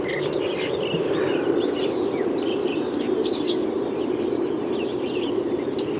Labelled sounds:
Chinese Penduline Tit (Remiz consobrinus)
- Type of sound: flight call
- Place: Mai Po Nature Reserve, New Territories, Hong Kong, China
- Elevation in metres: 10
- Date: 2021-11-19 06:30